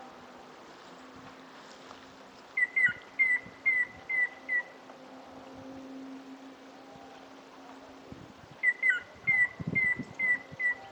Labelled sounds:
Cajamarca Antpitta (Grallaria cajamarcae)
- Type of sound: song
- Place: Cajamarca-Celendin road, Cajamarca, Peru
- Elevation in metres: 3000
- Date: 2013-07-23 15:00
- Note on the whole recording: In mountain forest with surrounding pastures